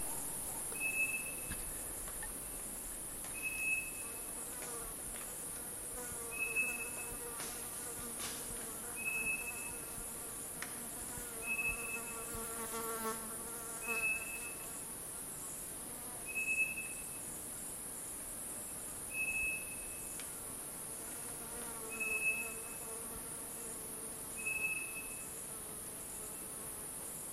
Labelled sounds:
Sumatran Wren-Babbler (Napothera albostriata)
- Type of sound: song
- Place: Mount Kerinci, West Sumatra, Sumatra, Indonesia
- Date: 2014-06-18